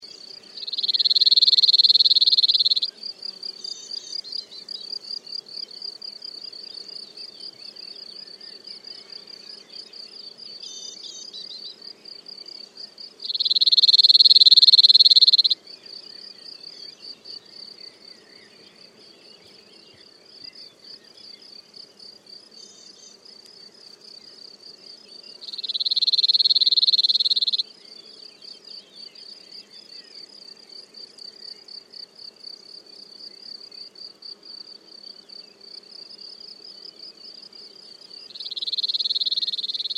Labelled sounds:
Cirl Bunting (Emberiza cirlus)
- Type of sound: song
- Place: Via Avosso (near Casella), Città Metropolitana di Genova, Liguria, Italy
- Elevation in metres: 400
- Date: 2022-06-11 09:00